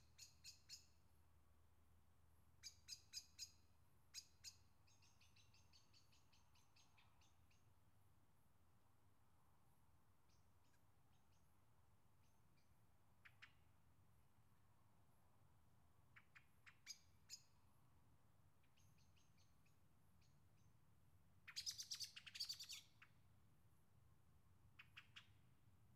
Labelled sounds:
Common Blackbird (Turdus merula)
- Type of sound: alarm call